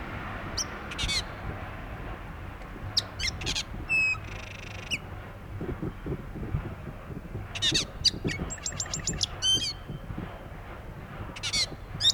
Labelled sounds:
Austral Blackbird (Curaeus curaeus)
- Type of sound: song